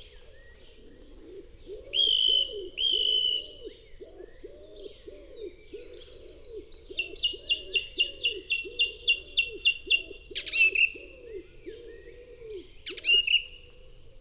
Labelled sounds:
Song Thrush (Turdus philomelos)